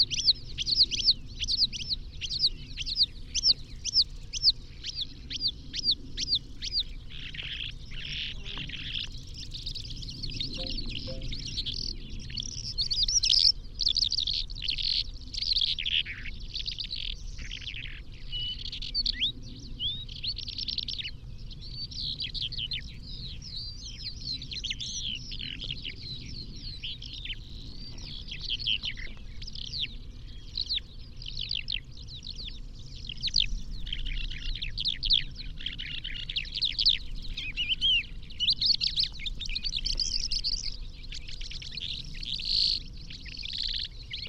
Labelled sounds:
Calandra Lark (Melanocorypha calandra)